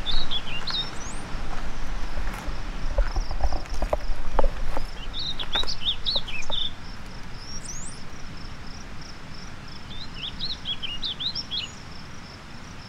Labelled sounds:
Warbling Vireo (Vireo gilvus)
- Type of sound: song